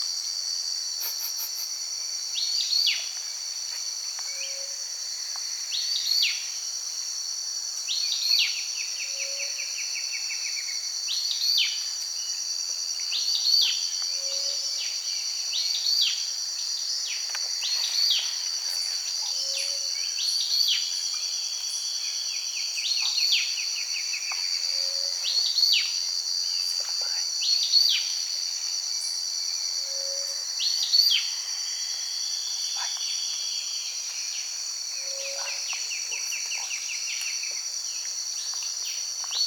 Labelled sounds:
Dot-backed Antbird (Hylophylax punctulatus)
- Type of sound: call
- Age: adult
- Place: Pañacocha (near El Retiro), Shushufindi, Sucumbíos, Ecuador
- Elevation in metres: 220
- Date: 2023-06-28 07:45
- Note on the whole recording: Natural vocalizations from single individual in early morning. Different male from previous XC817334. Recorded from canoe in dense flooded forest